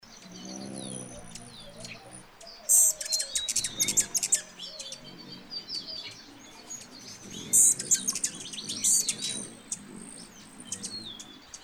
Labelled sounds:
Rufous Hummingbird (Selasphorus rufus)
- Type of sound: call
- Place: Portal, Arizona, United States
- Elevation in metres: 1400
- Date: 2011-07-20 09:48
- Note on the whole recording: At this location, from banding, 98+% of the Rufous/Allen's are Rufous, but I do not truly know, I'm just going with the odds